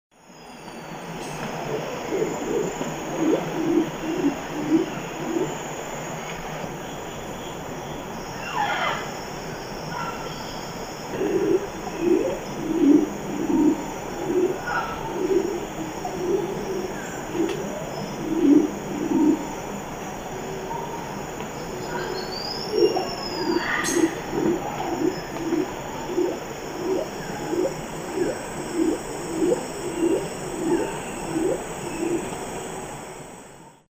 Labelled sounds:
Long-wattled Umbrellabird (Cephalopterus penduliger)
- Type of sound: call
- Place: Esmeraldas: Corriente Grande, Estero Sabalito, Río Chimbagal, Ecuador
- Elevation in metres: 80
- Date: 2001-03-14
- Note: Moore et al. 2013: Bird Sounds of Ecuador DVD During ritualized chase of several males. Edited